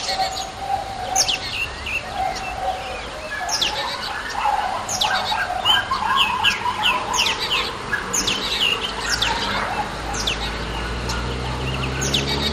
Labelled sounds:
Song Thrush (Turdus philomelos)
- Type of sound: song